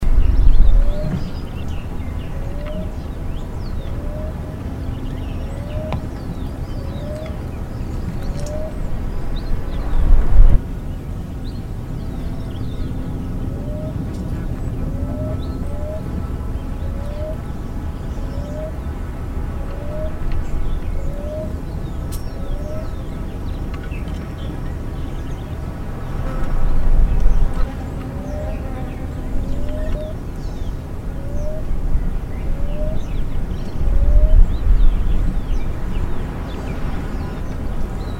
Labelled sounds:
Common Ground Dove (Columbina passerina)
- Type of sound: song
- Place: Colombia Cabo de la Vela (Guajira), Colombia
- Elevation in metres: 0
- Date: 2005-10-30